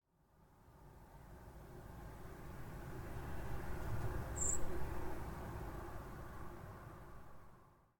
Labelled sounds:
Common Blackbird (Turdus merula)
- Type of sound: nocturnal flight call
- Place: Villa Mattoni, TE, Italy
- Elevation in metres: 260
- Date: 2022-03-10 03:30
- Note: Night session with recorder on tripod, identified through comparison with XC night recordings